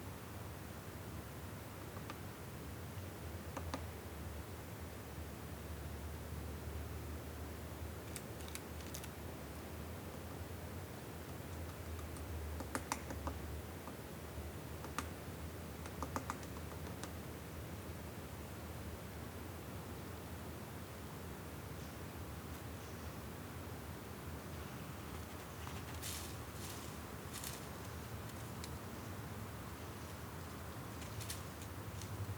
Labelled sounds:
Great Spotted Woodpecker (Dendrocopos major)
- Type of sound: foraging sound